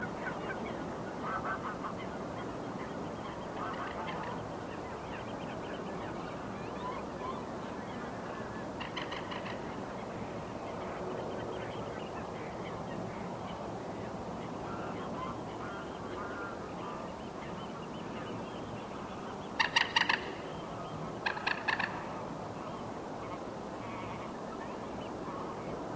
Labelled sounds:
Common Moorhen (Gallinula chloropus)
- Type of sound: call, nocturnal flight call
- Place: Driel, Overbetuwe, Gelderland, Netherlands
- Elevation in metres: 10
- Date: 2017-03-14 02:30